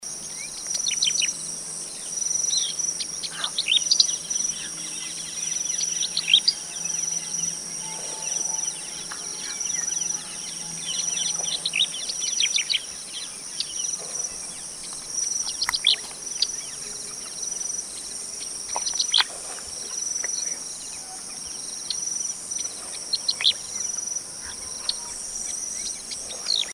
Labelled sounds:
Striated Grassbird (Megalurus palustris)
- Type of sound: song
- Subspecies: toklao
- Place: Kaziranga National Park, Assam, India
- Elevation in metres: 90
- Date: 2012-11-23 10:00
- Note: Singing from the top of a grass stalk